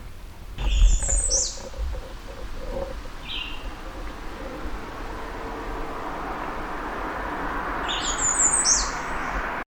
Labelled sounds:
American Redstart (Setophaga ruticilla)
- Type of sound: song
- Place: Marsh Rd (near Milbridge), Washington County, Maine, United States
- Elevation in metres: 20
- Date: 2017-06-08 8:25
- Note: Natural vocalization from wooded area